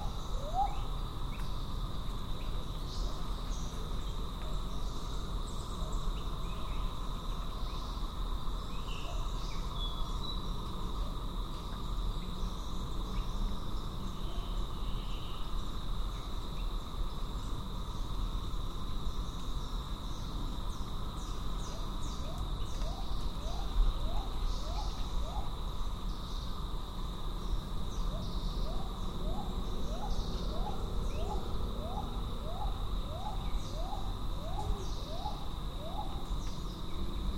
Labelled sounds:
Little Cuckoo-Dove (Macropygia ruficeps)
- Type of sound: song